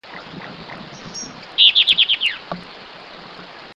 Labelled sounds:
Plain-crested Elaenia (Elaenia cristata)
- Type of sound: call
- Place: Carrancas, Minas Gerais, Brazil
- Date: 2008-12-21 08:05
- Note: Not seen. In response playback of your recorded vocalization